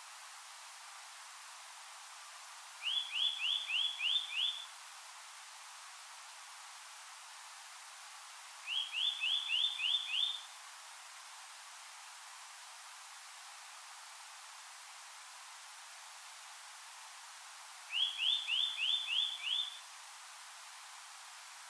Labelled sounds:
Eurasian Nuthatch (Sitta europaea)
- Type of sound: song